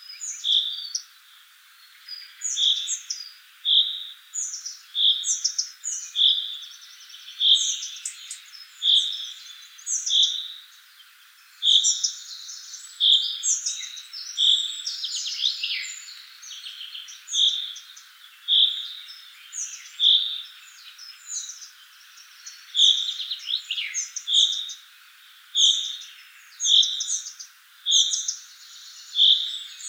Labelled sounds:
Spotted Flycatcher (Muscicapa striata)